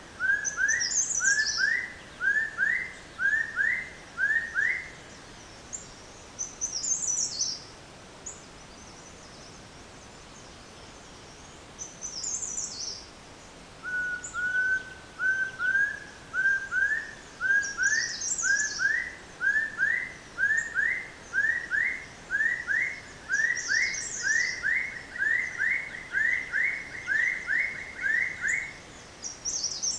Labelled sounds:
Rufous-throated Partridge (Arborophila rufogularis)
- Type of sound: call, song
- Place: Wangdue Phodrang, Bhutan
- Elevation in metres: 1300
- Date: 2017-02-26 11:00
- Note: This recording came from a Static-Sensor placed at a site near Ada Lake, Lomtshokha, Tsirang, Bhutan (precise co-ords currently unavailable) Not Filtered Time of day may be GMT